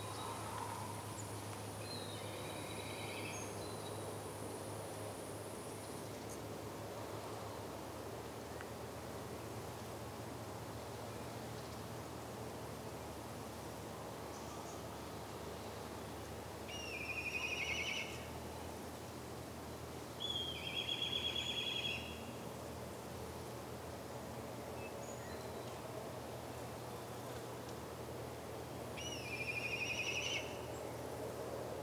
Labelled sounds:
Black Kite (Milvus migrans)
- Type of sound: call